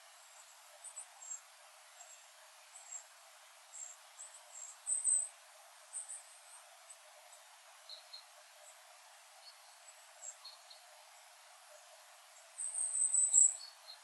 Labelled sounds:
Goldcrest (Regulus regulus)
- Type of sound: call